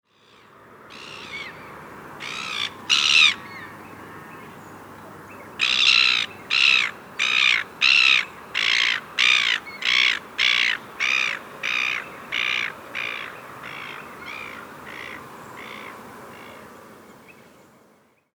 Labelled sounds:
Silver Gull (Chroicocephalus novaehollandiae)
- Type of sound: call
- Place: Miandetta, Devonport City Council, Tasmania, Australia
- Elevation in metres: 0
- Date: 2019-08-07 08:30